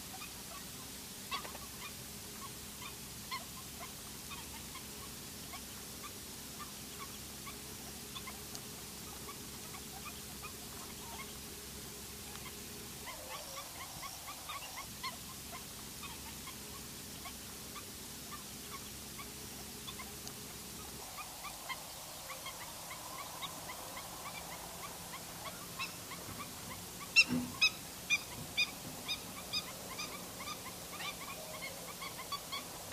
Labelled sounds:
Black-winged Stilt (Himantopus himantopus)
- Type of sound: call